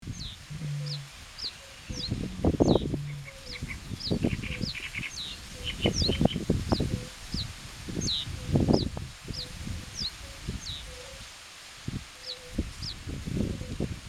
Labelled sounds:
Great Reed Warbler (Acrocephalus arundinaceus)
- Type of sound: song
- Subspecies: arundinaceus
- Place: Toky, Pidvolochys'kyi district, Ternopil's'ka oblast, Ukraine
- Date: 2019-05-26 13:13